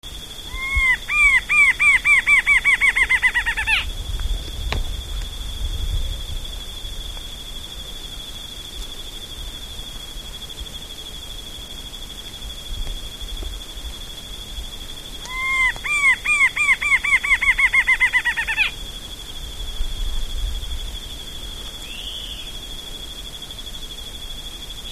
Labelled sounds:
Rufous-winged Antshrike (Thamnophilus torquatus)
- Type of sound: song
- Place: Aguará Ñu, Canindeyú, Paraguay
- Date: 1997-08-13